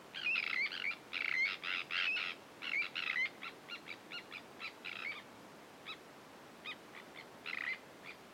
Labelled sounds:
Sandwich Tern (Thalasseus sandvicensis)
- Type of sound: nocturnal flight call
- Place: Great Britain (near Bangor), Gwynedd, Wales, United Kingdom
- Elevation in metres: 60
- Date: 2021-04-20 22:30